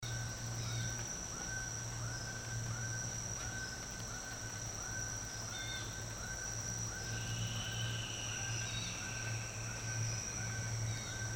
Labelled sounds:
Laughing Falcon (Herpetotheres cachinnans)
- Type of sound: call
- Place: Lancetilla Botanical Gardens (Tela), Honduras
- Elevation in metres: 30
- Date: 2016-02-04 02:30